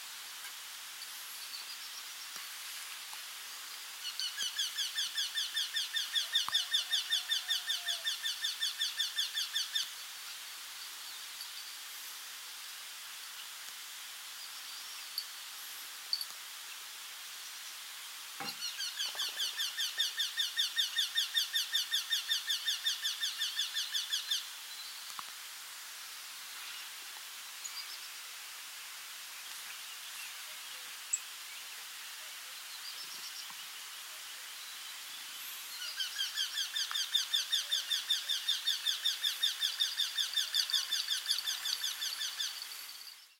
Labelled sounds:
Eurasian Wryneck (Jynx torquilla)
- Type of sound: song